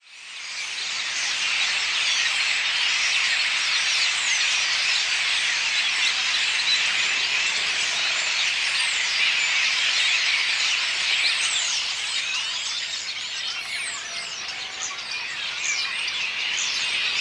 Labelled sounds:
Common Starling (Sturnus vulgaris)
- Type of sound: call
- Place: Tychy, Tychy, śląskie, Poland
- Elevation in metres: 260
- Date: 2019-03-18 18:00
- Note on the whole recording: Fish pond at the edge of the forest. Noise of few thousands of birds preparing for roost in the reeds. High pass filter 1000 Hz, ZOOM H1n